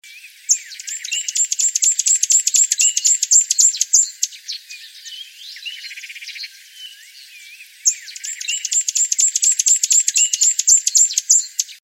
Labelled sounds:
Northern Red Bishop (Euplectes franciscanus)
- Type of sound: song
- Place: Bugungu Airstrip, Murchinson Falls National Park, Uganda
- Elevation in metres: 800
- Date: 2011-07-08 07:57
- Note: Calling from a stand of tall Hypharrhenia grass in open woodland